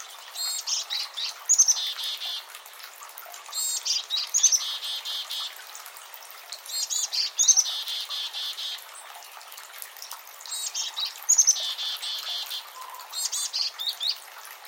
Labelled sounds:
Black-capped Chickadee (Poecile atricapillus)